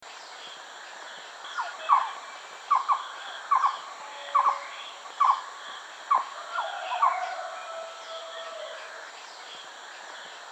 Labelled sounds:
Green Barbet (Stactolaema olivacea)
- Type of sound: song
- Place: Amani Mountain Reserve, Tanga, Tanzania
- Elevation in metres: 1100
- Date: 2017-10-16 07:31